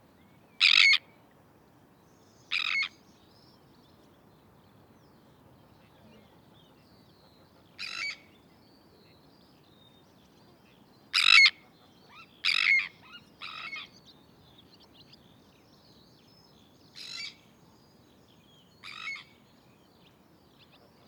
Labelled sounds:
Sandwich Tern (Thalasseus sandvicensis)
- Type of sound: flight call